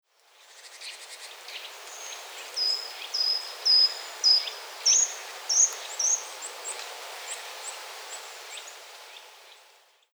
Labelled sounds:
Short-toed Treecreeper (Certhia brachydactyla)
- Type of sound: call
- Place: Naturpark Stromberg-Heuchelberg, Baden-Württemberg, Germany
- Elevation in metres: 280
- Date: 2014-12-01
- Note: Morning in deciduous forest